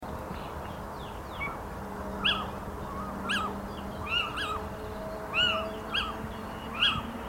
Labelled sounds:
Little Owl (Athene noctua)
- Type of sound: call
- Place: Thurrock (near Orsett), Essex, England, United Kingdom
- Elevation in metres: 10
- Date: 2013-04-16 19:30